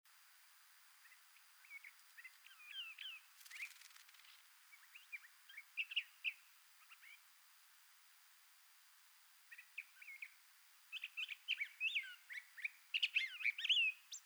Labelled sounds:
Curve-billed Thrasher (Toxostoma curvirostre)
- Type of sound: call, song
- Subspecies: celsum
- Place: Portal, Arizona, United States
- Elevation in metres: 1400
- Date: 2013-03-18 18:49
- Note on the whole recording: song and calls in the evening; same birds as recorded yesterday morning, one territory away from our yard; let mic run, and after the song, birds started calling, including probably this bird that was then more distant, but came back to fairly close; others in distance; calls are 1-, 2-, and (mostly) typical 3-note